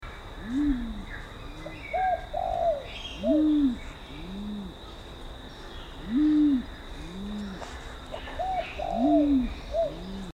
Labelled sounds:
White-headed Pigeon (Columba leucomela)
- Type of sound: call
- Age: adult
- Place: Lynwood, New South Wales, Australia
- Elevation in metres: 170
- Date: 2020-04-20 17:00